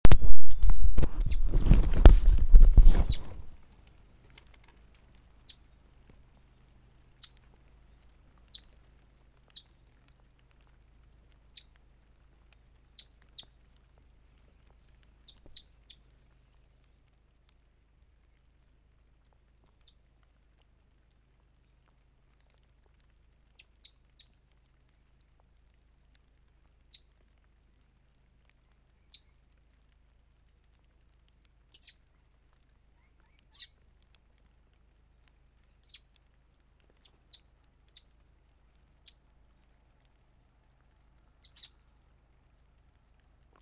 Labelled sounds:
Rufous-sided Crake (Laterallus melanophaius)
- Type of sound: song
- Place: Brazil
- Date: 2009-04-11
- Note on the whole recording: track T2012